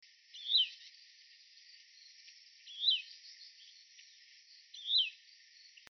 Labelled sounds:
Hutton's Vireo (Vireo huttoni)
- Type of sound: song
- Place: El Diamante, Arteaga, Coahuila de Zaragoza, Mexico
- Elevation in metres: 2200
- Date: 2021-06-27 11:06